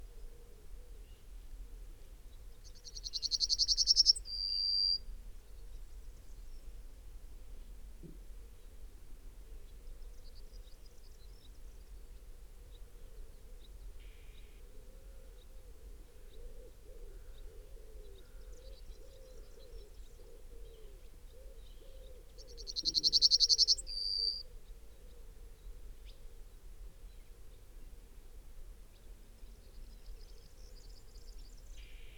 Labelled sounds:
Yellowhammer (Emberiza citrinella)
- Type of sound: call, song
- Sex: male
- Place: Ryedale District (near Helperthorpe), North Yorkshire, England, United Kingdom
- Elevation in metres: 80
- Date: 2012-08-12 06:08